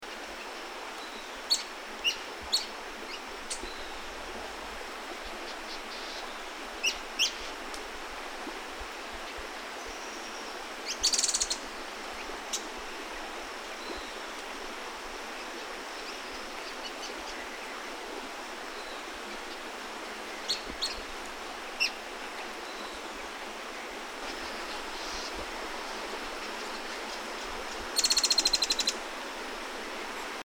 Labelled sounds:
Ferruginous Antbird (Drymophila ferruginea)
- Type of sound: alarm call, call
- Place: Ubatuba, São Paulo, Brazil
- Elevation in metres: 70
- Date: 2020-02-17 07:00